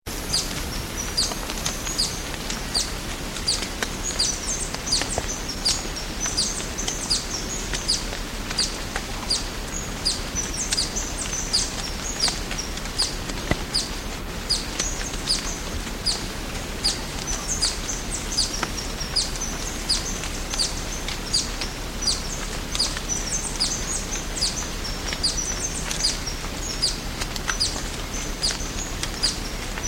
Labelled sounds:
Violet-fronted Brilliant (Heliodoxa leadbeateri)
- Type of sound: song
- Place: Old rd Cochabamba - V. Tunari, Camp 4; Carrasco NP, Cochabamba, Bolivia
- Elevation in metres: 1000
- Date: 1997-01-11 11:55
- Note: Single male in understory. After playback. At 1050 m